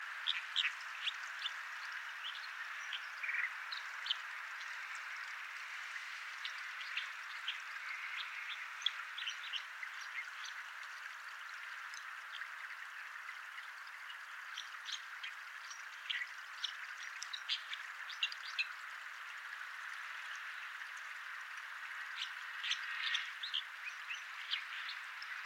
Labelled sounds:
White-throated Dipper (Cinclus cinclus)
- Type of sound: song
- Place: Kvaløysletta, Tromsø, Troms, Norway
- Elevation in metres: 1
- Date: 2017-03-03 16:00
- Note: Zoom H5 and Telinga stereo Pro-x ab. 30 meter distance . Bird sitting on snow and ice close to waters edge singing. Clear skies and -8 Celsius! Filtered 1500Hz lowest parts and 4dB Noise reduction. Same bird as XC357604 few minutes later